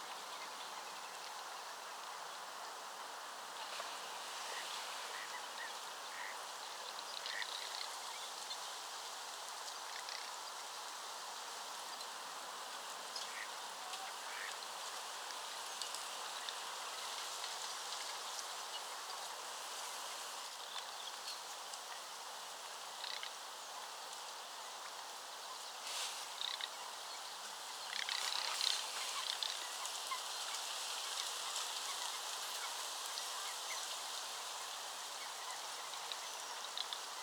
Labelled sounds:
Garganey (Spatula querquedula)